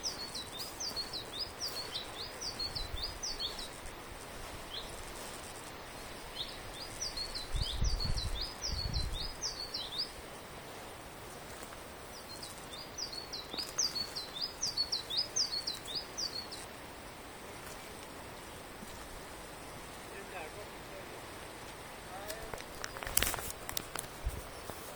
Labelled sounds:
Common Chiffchaff (Phylloscopus collybita)
- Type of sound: song